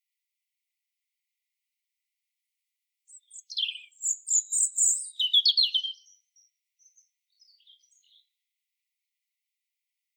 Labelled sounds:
European Robin (Erithacus rubecula)
- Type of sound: song